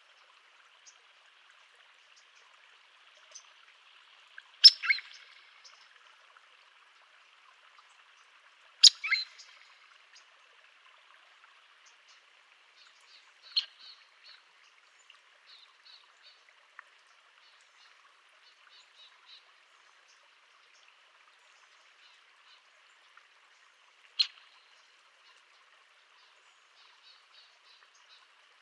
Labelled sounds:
Groove-billed Ani (Crotophaga sulcirostris)
- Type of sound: call